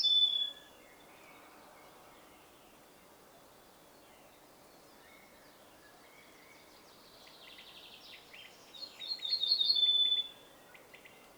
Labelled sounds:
Ortolan Bunting (Emberiza hortulana)
- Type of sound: song